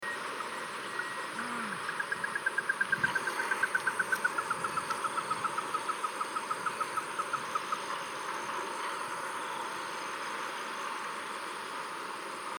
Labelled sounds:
Ruddy-breasted Crake (Zapornia fusca)
- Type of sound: call
- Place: Marina East Drive, Singapore
- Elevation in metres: 10
- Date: 2022-01-06 19:00